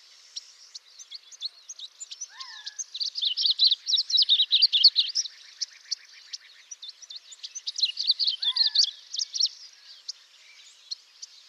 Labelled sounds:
Audubon's Warbler (Setophaga auduboni)